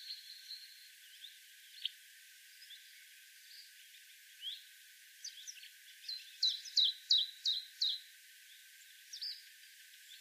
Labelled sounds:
Common Redstart (Phoenicurus phoenicurus)